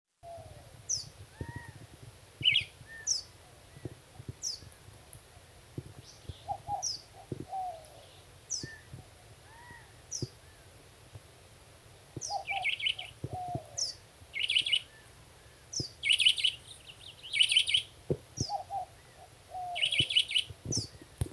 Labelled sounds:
Crissal Thrasher (Toxostoma crissale)
- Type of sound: call
- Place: Cibola, La Paz County, Arizona, United States
- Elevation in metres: 70
- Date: 2020-05-20 06:00